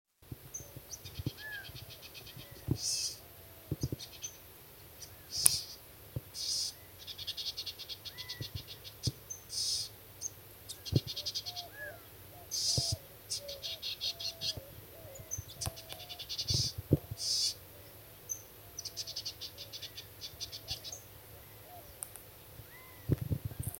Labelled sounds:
Black-tailed Gnatcatcher (Polioptila melanura)
- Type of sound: alarm call, call
- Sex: female
- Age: adult
- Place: Cibola, La Paz County, Arizona, United States
- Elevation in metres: 70
- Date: 2020-05-20 07:00
- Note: Adult female Black-tailed Gnatcatcher scolding me and calling. Part of a family group with dependent young nearby which you can hear in the background. Perched and hopping about in mesquite